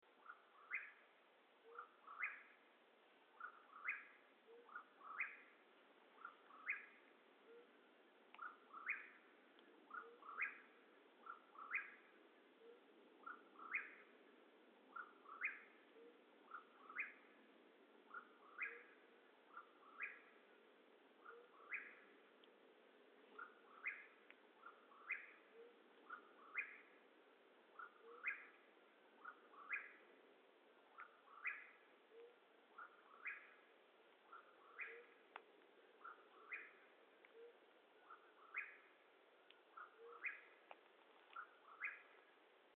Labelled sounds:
Mexican Whip-poor-will (Antrostomus arizonae)
- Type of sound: song
- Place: Cibola National Forest (near Magdalena), Socorro County, New Mexico, United States
- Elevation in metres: 2600
- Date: 2015-05-23 22:00
- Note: This recording was made with a Zoom H6 digital recorder and a Sennheiser MKE-600 shotgun mic. The sound was processed using Adobe Audition's Adaptive Noise Removal filter and FFT filter to remove the sound of a distant truck on the dirt road down the canyon. There were numerous Mexican Whip-poor-wills in the canyon and this was a particularly close individual we walked near. The calls were more or less constant for hours